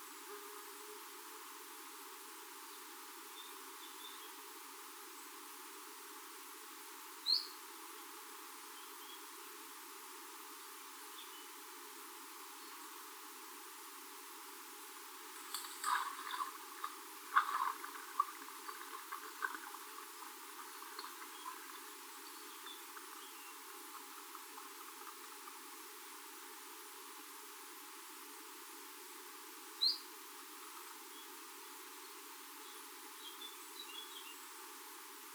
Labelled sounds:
Common Chiffchaff (Phylloscopus collybita)
- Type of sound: call